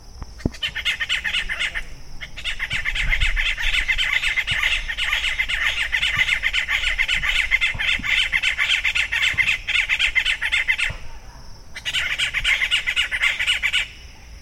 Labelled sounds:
Black-lored Babbler (Turdoides sharpei)
- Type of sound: call
- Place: Manyoni, Singida, Tanzania
- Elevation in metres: 1400
- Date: 2014-06-18 08:30